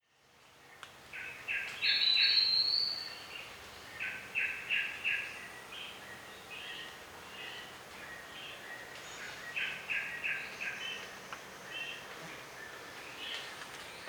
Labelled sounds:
Grey-headed Canary-flycatcher (Culicicapa ceylonensis)
- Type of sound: song
- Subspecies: antioxantha
- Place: Khlong Suan, Khlong Saeng Wildlife Sanctuary, Suratthani Province, Thailand
- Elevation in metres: 110
- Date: 2016-03-09 09:15
- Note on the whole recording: 25 seconds removed between the two stanzas for reduced length